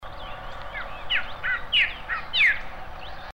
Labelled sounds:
Olivaceous Saltator (Saltator olivascens)
- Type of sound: song
- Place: Sabana Grande (aprox 20 km al W de la ciudad de Riohacha), Municipio Riohacha, La Guajira, Colombia
- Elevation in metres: 3
- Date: 2000-11-01